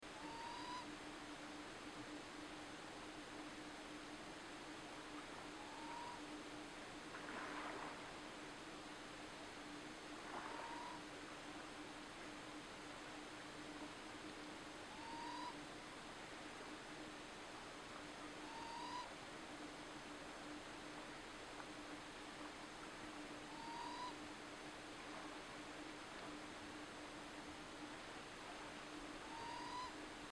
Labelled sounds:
Morepork (Ninox novaeseelandiae)
- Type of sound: call
- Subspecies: novaeseelandiae
- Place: Te Kouma, Thames-Coromandel District, Waikato, New Zealand
- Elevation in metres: 10
- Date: 2017-09-29 03:45
- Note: Call recorded from scrub on a farm. I think it could be a Morepork or possibly a kiwi ... both species were heard near this location but I was unable to record the kiwi